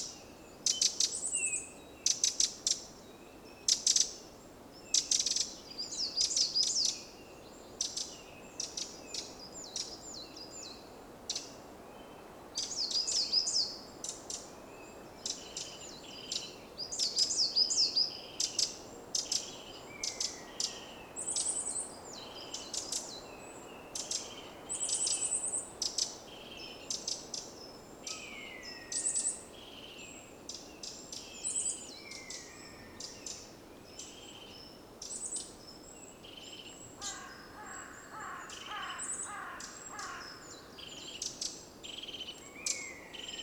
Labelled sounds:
Eurasian Wren (Troglodytes troglodytes)
- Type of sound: call